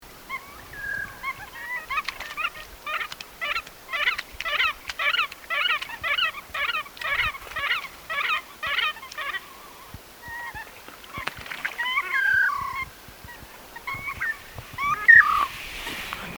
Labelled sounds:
Hooded Grebe (Podiceps gallardoi)
- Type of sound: call
- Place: R19-Strobel Plateau, Santa Cruz, Argentina
- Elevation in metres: 1000
- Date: 2019-02-01 19:00
- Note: Copulation vocalizations from about 40ft away. Different individuals and different vocalization than XC470297